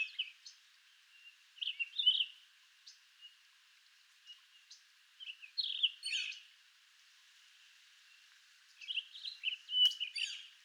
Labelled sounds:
Townsend's Solitaire (Myadestes townsendi)